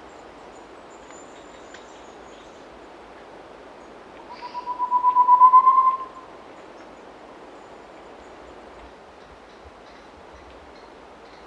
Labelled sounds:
Grey-naped Antpitta (Grallaria griseonucha)
- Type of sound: song